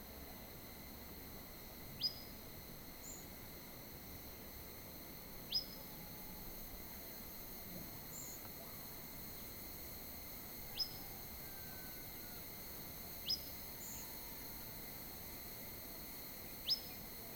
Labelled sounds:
Cardinal Myzomela (Myzomela cardinalis)
- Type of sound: call